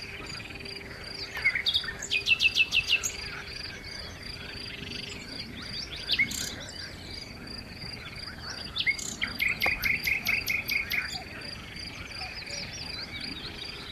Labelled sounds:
Common Nightingale (Luscinia megarhynchos)
- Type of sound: song